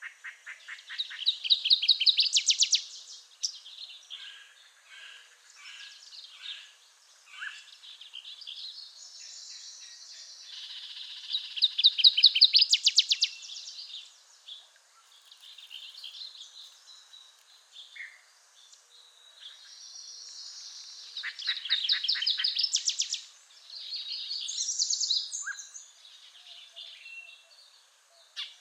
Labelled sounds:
Northern Waterthrush (Parkesia noveboracensis)